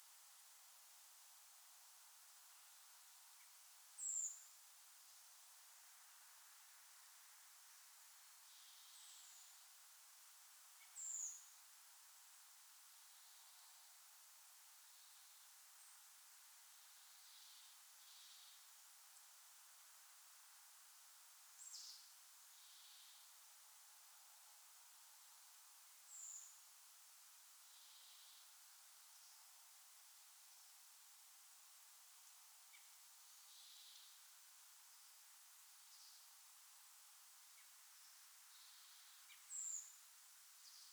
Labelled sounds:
Redwing (Turdus iliacus)
- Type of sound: call, flight call, nocturnal flight call, gapp
- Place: Hov, Uppsala, Uppsala län, Sweden
- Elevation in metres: 30
- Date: 2020-11-12 09:04